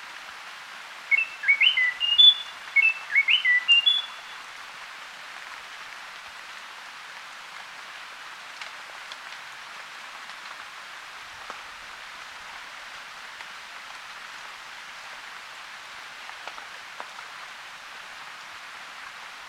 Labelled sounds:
Munchique Wood Wren (Henicorhina negreti)
- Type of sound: song